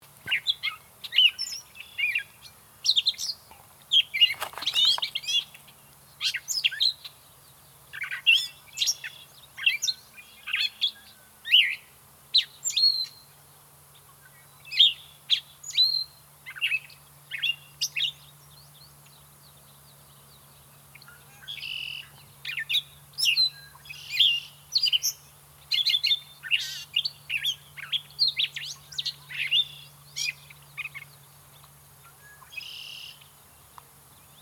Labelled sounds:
Grey Catbird (Dumetella carolinensis)
- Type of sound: song
- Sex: male
- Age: adult
- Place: Burlington, Des Moines County, Iowa, United States
- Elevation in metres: 220
- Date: 2023-07-25 07:00
- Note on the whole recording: about 5m away in hedges on edge of pasture